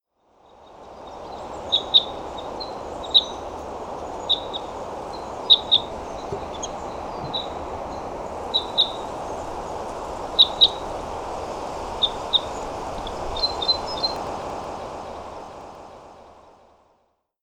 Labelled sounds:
Red Crossbill (Loxia curvirostra)
- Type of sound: flight call
- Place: Bocchigliero, Provincia di Cosenza, Calabria, Italy
- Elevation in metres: 1300
- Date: 2021-08-05 18:34